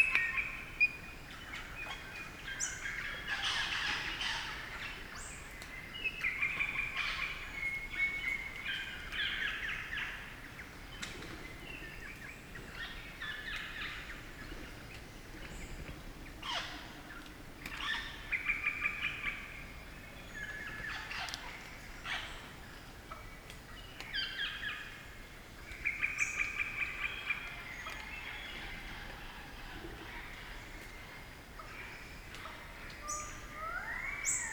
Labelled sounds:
Crimson Rosella (Platycercus elegans)